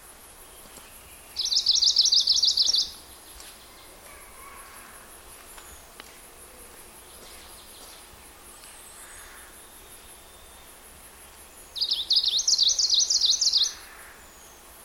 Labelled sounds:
Greenish Warbler (Phylloscopus trochiloides)
- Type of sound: song
- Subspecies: obscuratus
- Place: Beishan National Forest Park, Haidong, Qinghai, China
- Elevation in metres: 3200
- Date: 2014-07-01 08:30